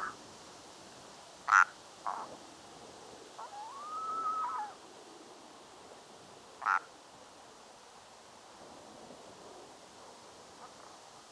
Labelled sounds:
Red-throated Loon (Gavia stellata)